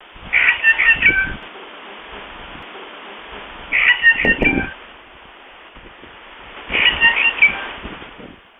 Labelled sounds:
Black Currawong (Strepera fuliginosa)
- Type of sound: call
- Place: Tahune Airwalk (visitors Centre), Tahune Forest Reserve, Tasmania, Australia
- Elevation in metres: 70
- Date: 2012-01-09 12:00
- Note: Some wind interference